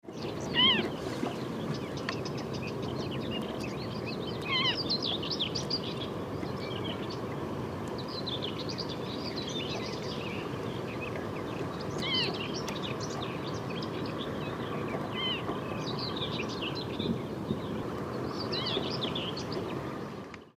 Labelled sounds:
Western Marsh Harrier (Circus aeruginosus)
- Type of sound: advertising call, song
- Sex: male
- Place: Kirschgartshausen, Mannheim, Germany
- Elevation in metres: 90
- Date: 2011-05-14 09:40
- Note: Advertising Male flying far overhead.Recording equipment: Tascam HD P2, Telinga Pro7 Stereo Dat Mic